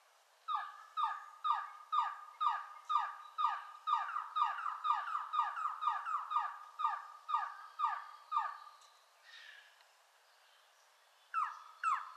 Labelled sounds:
Mountain Trogon (Trogon mexicanus)
- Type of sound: song